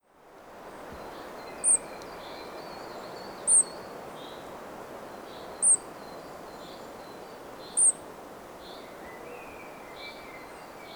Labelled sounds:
Common Firecrest (Regulus ignicapilla)
- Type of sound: begging call
- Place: Saint-Agnan-en-Vercors, Drôme, Rhône-Alpes, France
- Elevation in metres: 1500
- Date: 2015-06-19 18:30
- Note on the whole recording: A flying fledgling (a second one in the background) still depending on its parents (one of which can be heard at times)